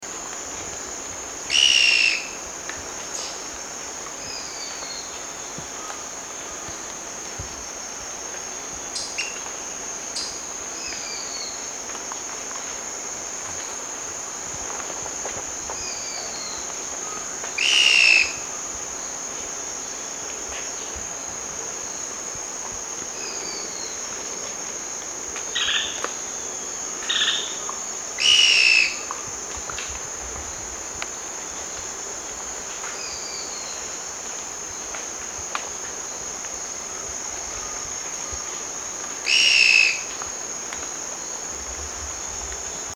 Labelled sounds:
Double-banded Pygmy Tyrant (Lophotriccus vitiosus)
- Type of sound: song
- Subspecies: congener
- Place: Mâncio Lima, State of Acre, Brazil
- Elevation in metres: 360
- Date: 2019-05-13 07:00